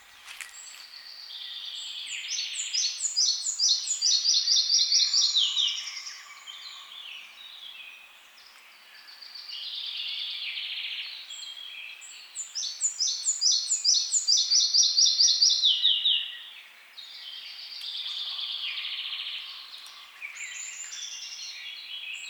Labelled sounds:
Red-breasted Flycatcher (Ficedula parva)
- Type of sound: song